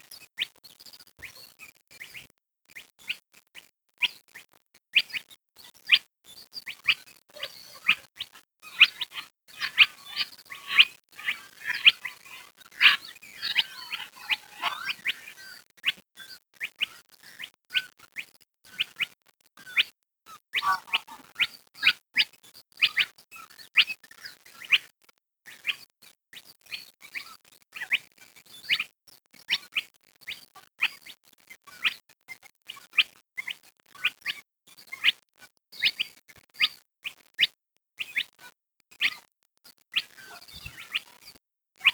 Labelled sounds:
Spotted Crake (Porzana porzana)
- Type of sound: song